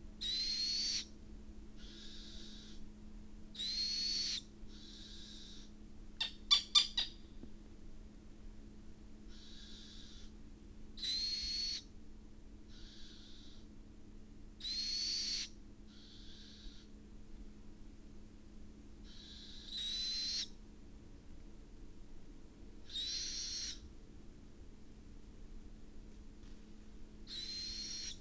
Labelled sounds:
Little Owl (Athene noctua)
- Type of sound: call